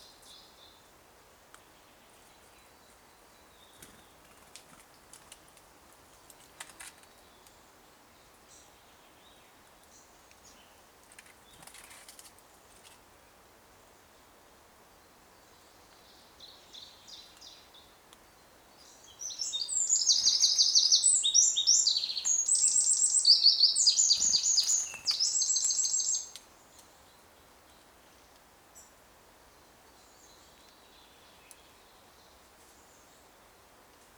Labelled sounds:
Eurasian Wren (Troglodytes troglodytes)
- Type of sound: song